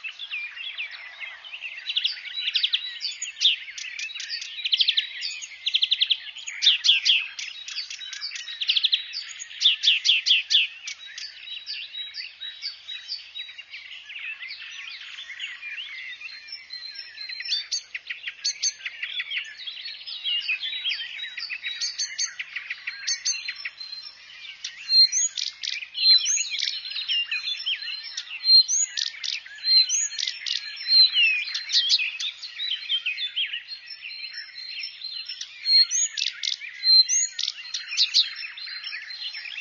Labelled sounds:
Blyth's Reed Warbler (Acrocephalus dumetorum)